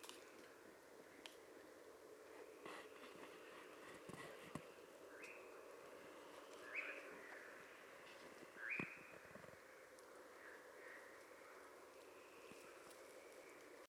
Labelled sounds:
European Nightjar (Caprimulgus europaeus)
- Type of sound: song